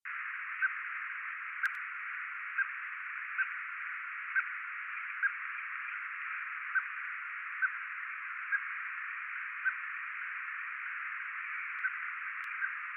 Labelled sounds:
White-backed Woodpecker (Dendrocopos leucotos)
- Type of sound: call
- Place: Pyrénées National Park (near Osse-en-Aspe), Pyrénées-Atlantiques, Aquitaine, France
- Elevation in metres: 1000
- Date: 2015-05-07 10:00